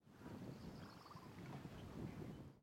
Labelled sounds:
Black-bellied Sandgrouse (Pterocles orientalis)
- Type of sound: flight call
- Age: adult
- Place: Mourão, Mourão, Évora, Portugal
- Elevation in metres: 200
- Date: 2022-01-29 16:00